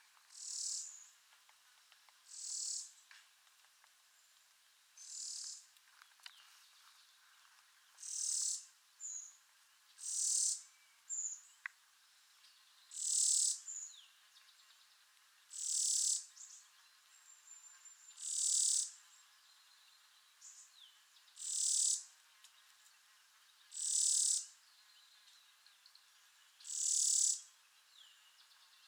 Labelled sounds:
Crescent-chested Warbler (Oreothlypis superciliosa)
- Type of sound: song